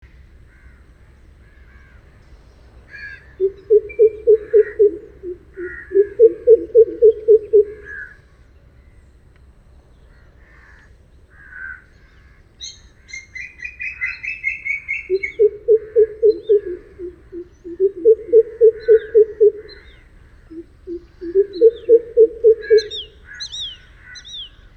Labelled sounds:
Greater Coucal (Centropus sinensis)
- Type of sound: call
- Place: Odxel, Goa, India
- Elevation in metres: 20
- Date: 2007-11-12 10:00